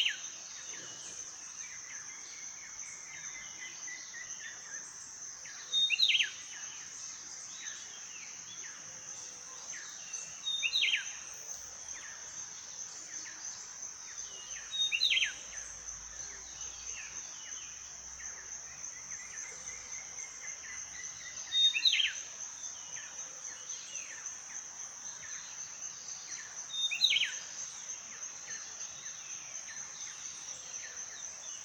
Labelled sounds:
Rufous-breasted Wren (Pheugopedius rutilus)
- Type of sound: song